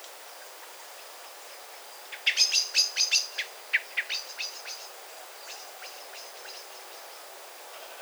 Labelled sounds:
Common Blackbird (Turdus merula)
- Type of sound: alarm call
- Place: Ervedal, Avis, Portalegre, Portugal
- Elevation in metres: 200
- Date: 2022-08-25 06:30